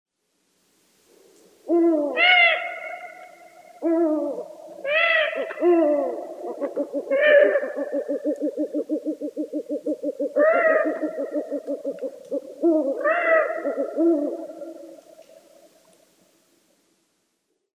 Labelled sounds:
Eurasian Eagle-Owl (Bubo bubo)
- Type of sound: call
- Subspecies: bubo
- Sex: male
- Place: Gmina Stary Brus (near Kołacze), włodawski, lubelskie, Poland
- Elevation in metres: 160
- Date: 2019-03-23 18:30